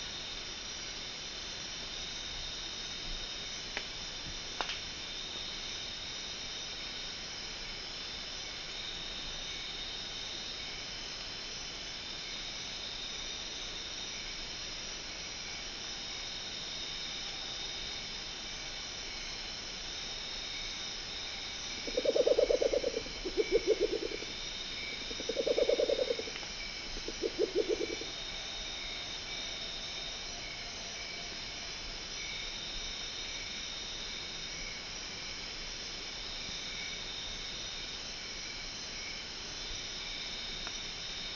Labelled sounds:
Tawny-browed Owl (Pulsatrix koeniswaldiana)